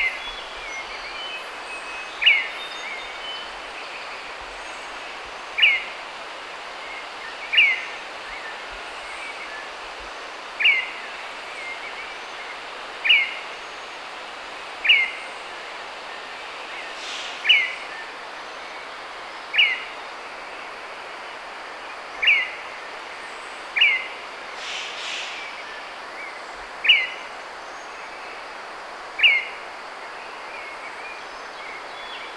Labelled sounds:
Grey-breasted Wood Wren (Henicorhina leucophrys)